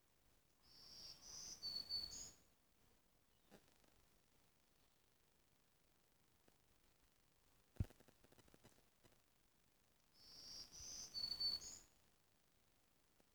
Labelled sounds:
Black-throated Green Warbler (Setophaga virens)
- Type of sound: song
- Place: Charlestown, Washington County, Rhode Island, United States
- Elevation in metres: 30
- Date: 2015-06-06 09:25